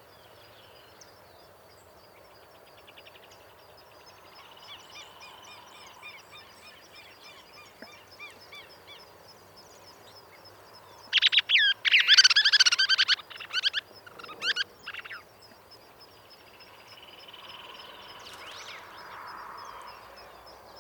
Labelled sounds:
Suiriri Flycatcher (Suiriri suiriri)